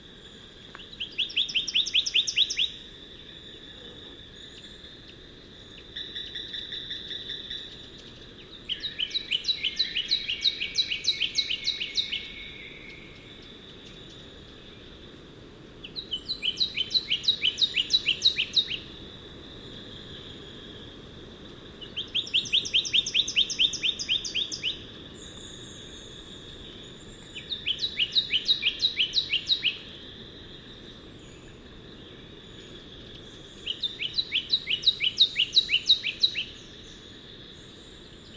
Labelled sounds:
Red-tailed Newtonia (Newtonia fanovanae)
- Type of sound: song
- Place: Andohahela National Park, Manangotsy area, Madagascar
- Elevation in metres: 340
- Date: 2017-11-22 07:00